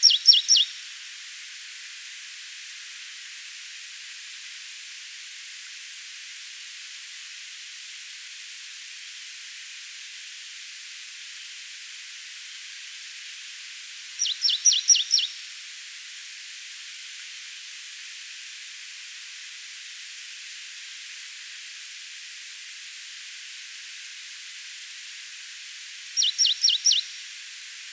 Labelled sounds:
Dusky Warbler (Phylloscopus fuscatus)
- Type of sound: song